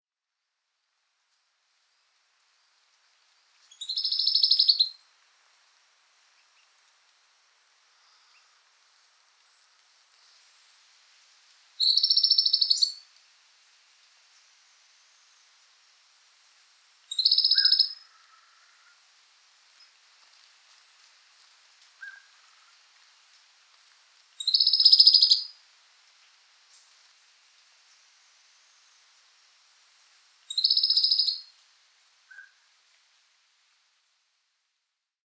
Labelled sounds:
Blue-crowned Manakin (Lepidothrix coronata)
- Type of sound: song
- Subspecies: velutina
- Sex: female
- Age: adult
- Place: Pipeline road, Gamboa, Panama
- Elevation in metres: 50
- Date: 2023-12-18 10:16